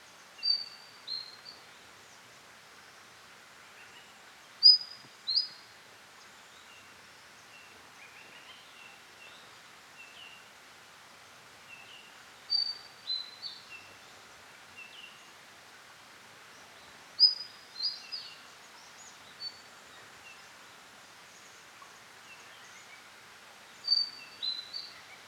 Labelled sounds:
Rufous-gorgeted Flycatcher (Ficedula strophiata)
- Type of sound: song